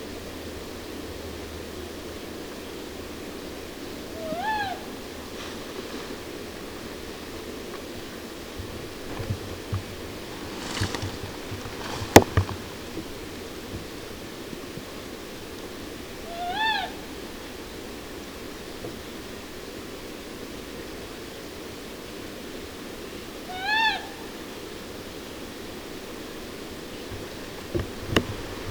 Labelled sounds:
Boreal Owl (Aegolius funereus)
- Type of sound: alarm call
- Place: Arrondissement de Castellane (near Saint-Julien-du-Verdon), Alpes-de-Haute-Provence, Provence-Alpes-Côte d'Azur, France
- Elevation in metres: 1300
- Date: 2022-04-06 21:30